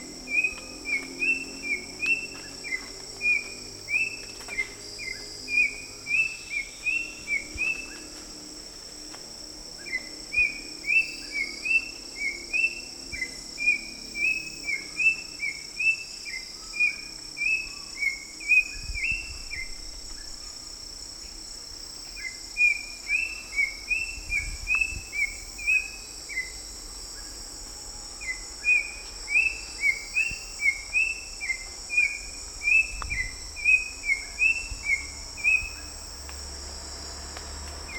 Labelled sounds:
Olive Flyrobin (Kempiella flavovirescens)
- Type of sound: song